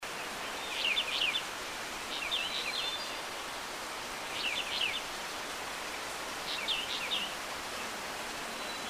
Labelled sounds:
Brown Bullfinch (Pyrrhula nipalensis)
- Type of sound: call
- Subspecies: uchidai
- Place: Dasyeushan Forest Reserve, Taiwan
- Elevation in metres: 1500
- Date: 2009-04-27 16:00
- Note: endemic subspecies